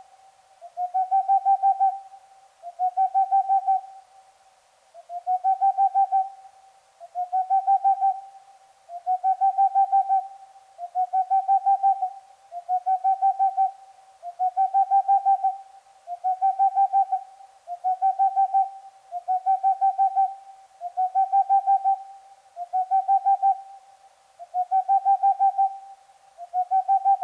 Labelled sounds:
Boreal Owl (Aegolius funereus)
- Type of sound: song